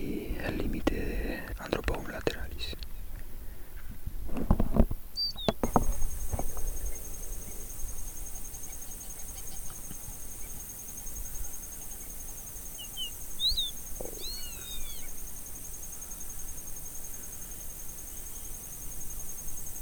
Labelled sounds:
Ibera Seedeater (Sporophila digiacomoi)